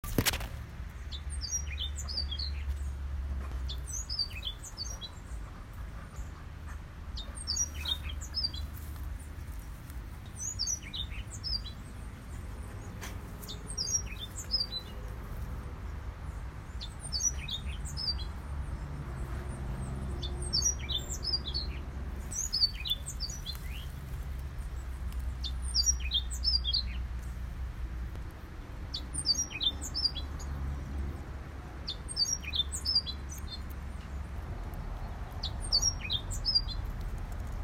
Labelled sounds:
Orange-billed Nightingale-Thrush (Catharus aurantiirostris)
- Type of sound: song
- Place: Bioparque Mariposario Bonita Farm, Dosquebradas, Risaralda, Colombia
- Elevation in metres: 1400
- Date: 2018-06-08 05:15